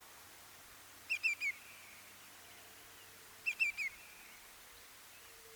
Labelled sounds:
Greater Yellowlegs (Tringa melanoleuca)
- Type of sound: call
- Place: Doutor Pedrinho, Santa Catarina, Brazil
- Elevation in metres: 500
- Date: 2015-11-13 16:59